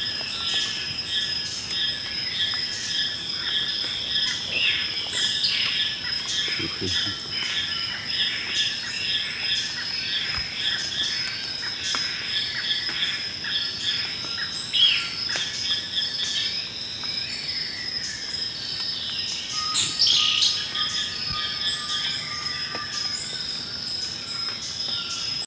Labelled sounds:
Golden-headed Manakin (Ceratopipra erythrocephala)
- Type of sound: call